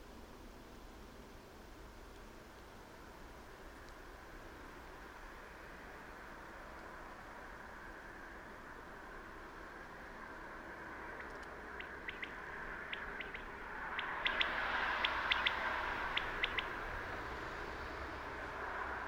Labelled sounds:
Common Quail (Coturnix coturnix)
- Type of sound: song